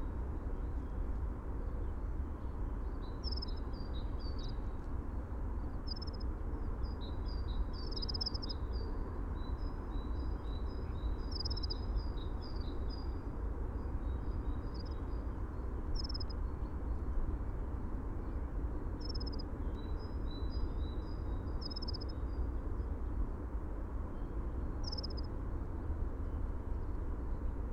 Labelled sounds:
Dunnock (Prunella modularis)